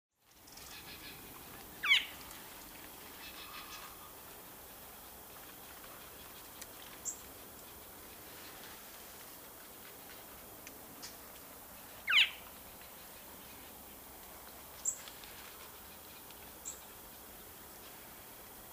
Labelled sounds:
Long-billed Thrasher (Toxostoma longirostre)
- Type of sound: call
- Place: Salineno, Starr Co., TX, United States
- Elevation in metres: 60
- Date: 2016-12-22 15:44